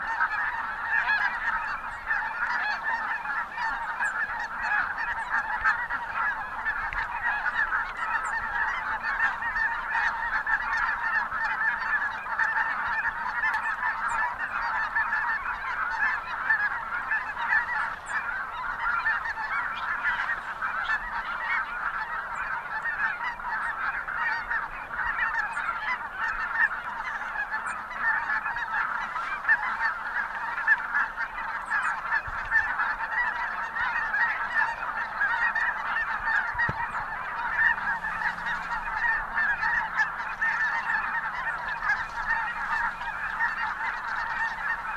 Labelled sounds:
Ross's Goose (Anser rossii)
- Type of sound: call
- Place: Salton Sea, CA, United States
- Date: 2007-02-14 07:25
- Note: ID certainty 100%. (Archiv. tape 500 side A track 30 seq. A)